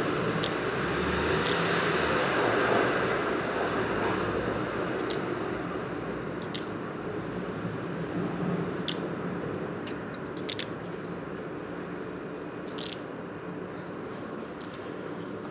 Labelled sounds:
Black Redstart (Phoenicurus ochruros)